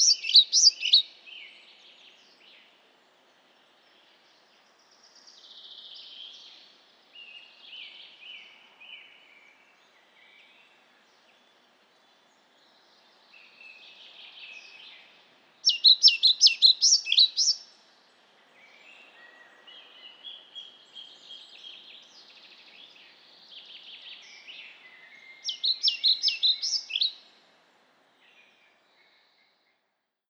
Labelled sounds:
European Pied Flycatcher (Ficedula hypoleuca)
- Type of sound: song